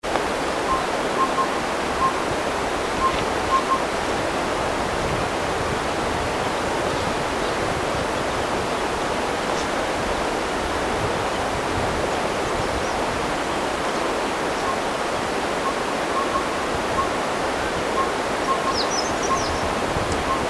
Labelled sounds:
Collared Owlet (Glaucidium brodiei)
- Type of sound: song
- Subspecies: brodiei
- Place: Cheer Pheasant overlook, Pangot, Uttarakhand, India
- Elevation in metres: 2700
- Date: 2011-03-03
- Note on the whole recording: Quite distant in a stand of trees on the other side of the gulley we were looking down into